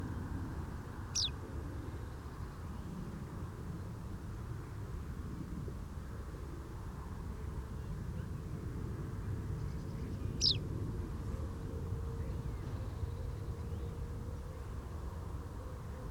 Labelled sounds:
Tawny Pipit (Anthus campestris)
- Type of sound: call, flight call
- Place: Pecqueuse, Essonne, Île-de-France, France
- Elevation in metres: 170
- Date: 2016-09-11 08:30
- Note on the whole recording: Coming to a halt